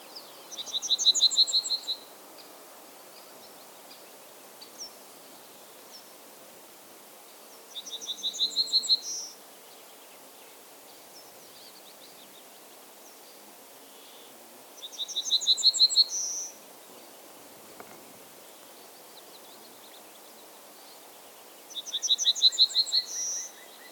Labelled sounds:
Yellowhammer (Emberiza citrinella)
- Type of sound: song
- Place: Kuusamo, Koillismaa, Northern Ostrobothnia, Finland
- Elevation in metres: 260
- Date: 2019-05-23 06:30